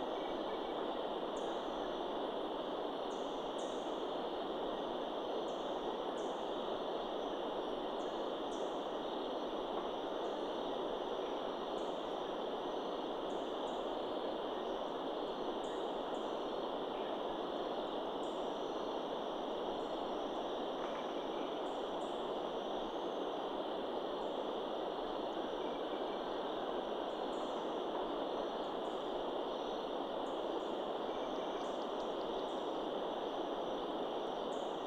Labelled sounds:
Usambara Eagle-Owl (Bubo vosseleri)
- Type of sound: song